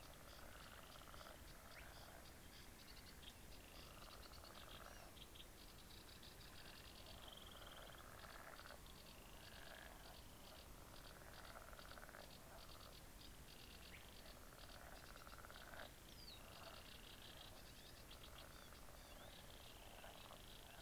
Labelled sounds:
Baillon's Crake (Zapornia pusilla)
- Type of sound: song